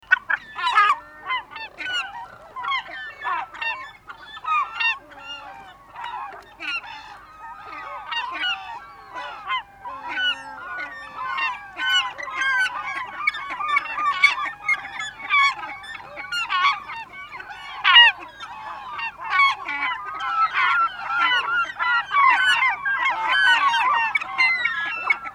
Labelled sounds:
Glaucous Gull (Larus hyperboreus)
- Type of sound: call
- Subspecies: barrovianus
- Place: Nome City Dump, Nome Census Area, Alaska, United States
- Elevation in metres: 50
- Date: 2013-05-22 11:00
- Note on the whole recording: natural vocalizations; a loud cacophony from several hundred birds in the city dump. The vast majority of them were adult birds, and there were also a few Vega Gulls and Slaty-backed Gulls, but if they are vocalizing in this cut it is completely overwhelmed by Glaucous Gull